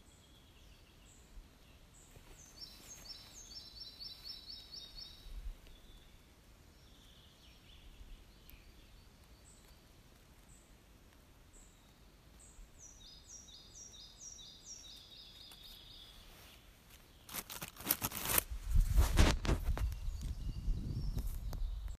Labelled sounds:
Red-breasted Flycatcher (Ficedula parva)
- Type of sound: song